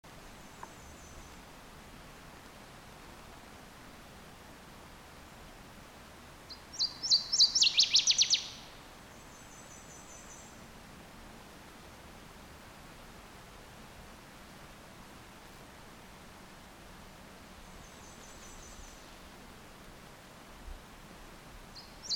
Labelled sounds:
Northern Waterthrush (Parkesia noveboracensis)
- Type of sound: song
- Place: Boston Hollow Road, Ashford, Windham County, Connecticut, United States
- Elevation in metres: 220
- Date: 2017-04-29 10:00